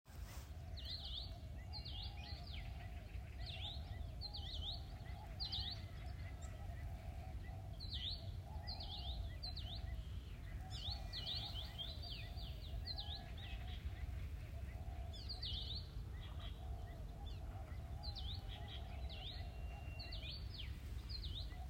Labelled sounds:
Indochinese Yuhina (Staphida torqueola)
- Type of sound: call, song
- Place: Chi-lin Hill, Kinmen County, Taiwan
- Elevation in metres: 60
- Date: 2023-02-23 07:00